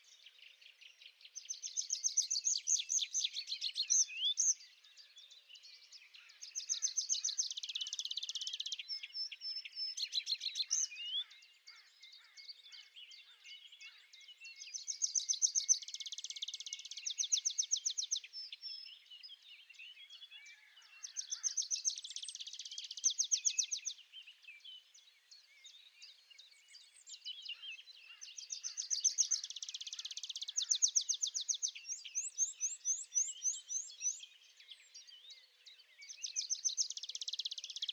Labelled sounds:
Tree Pipit (Anthus trivialis)
- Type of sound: song